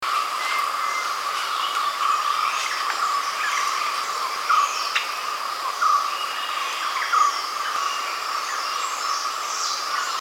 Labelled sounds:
Malabar Woodshrike (Tephrodornis sylvicola)
- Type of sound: call
- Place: Thattekad Bird Sanctuary nr Periyar River, Ernakulam, Kerala, India
- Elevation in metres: 60
- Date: 2016-02-02 09:05
- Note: Call on landing